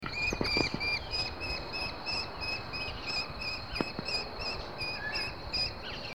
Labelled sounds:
Bat Falcon (Falco rufigularis)
- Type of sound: call
- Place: Pque Urugua-í, Paraje María Soledad, Misiones, Argentina
- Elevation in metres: 305
- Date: 2006-10-27 8:00
- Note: The adult was in a perch, a dead emergent tree